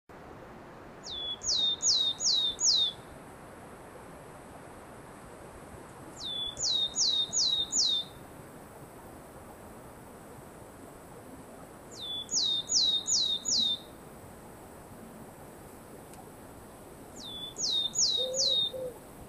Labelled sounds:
Willow Tit (Poecile montanus)
- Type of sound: song
- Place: Dahme-Spreewald (near Heidesee), Brandenburg, Germany
- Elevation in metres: 40
- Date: 2016-02-09 09:05